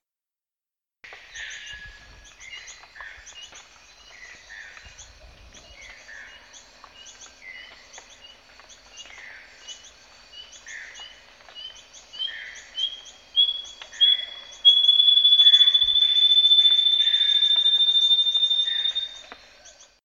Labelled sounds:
Wing-banded Wren (Microcerculus bambla)
- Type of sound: song
- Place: BDFFP, Amazonas state, Brazil
- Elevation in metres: 110